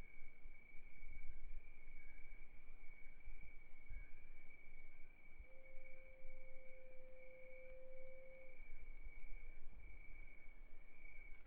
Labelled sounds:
Buff-spotted Flufftail (Sarothrura elegans)
- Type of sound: song